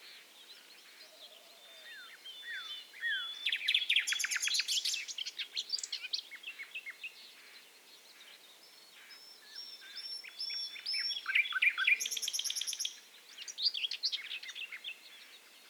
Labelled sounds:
Common Nightingale (Luscinia megarhynchos)
- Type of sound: song